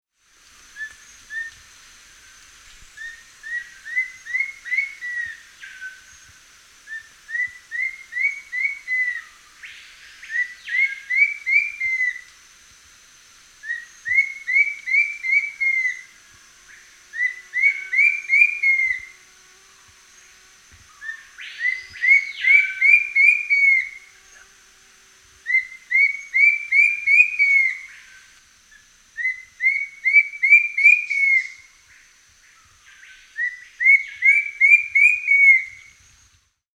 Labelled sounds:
Citron-bellied Attila (Attila citriniventris)
- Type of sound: song
- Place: Allpahuayo - Mishana Reserve, Loreto, Peru
- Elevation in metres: 120
- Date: 2010-07-19 08:40